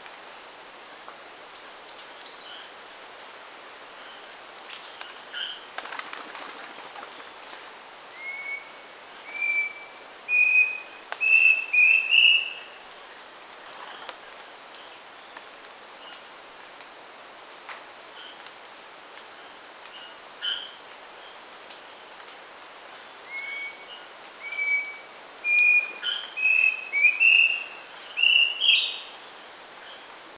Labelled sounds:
Brush Cuckoo (Cacomantis variolosus)
- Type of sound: song